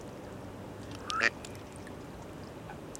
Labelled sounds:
Gadwall (Mareca strepera)
- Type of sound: call
- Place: La Neuville, Nord, Hauts-de-France, France
- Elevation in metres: 50
- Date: 2021-02-24 20:19
- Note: Soundtrap by the water. 1 call very close